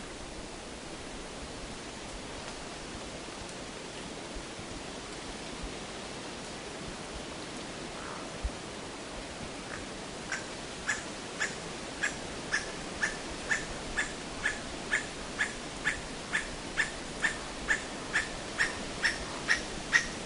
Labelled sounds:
Emerald Toucanet (Aulacorhynchus prasinus)
- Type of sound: begging call